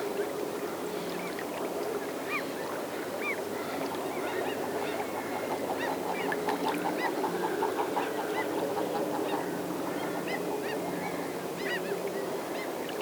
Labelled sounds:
Common Eider (Somateria mollissima)
- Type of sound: song